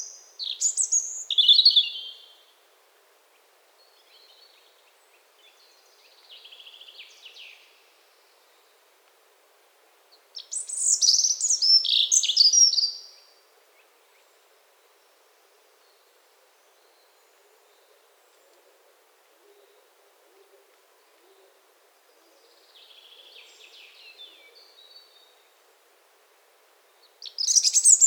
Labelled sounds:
European Robin (Erithacus rubecula)
- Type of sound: song